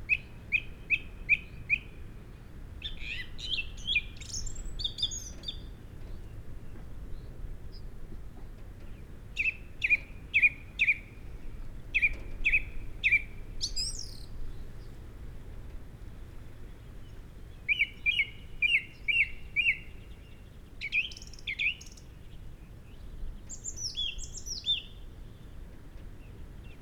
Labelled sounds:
Song Thrush (Turdus philomelos)
- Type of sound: song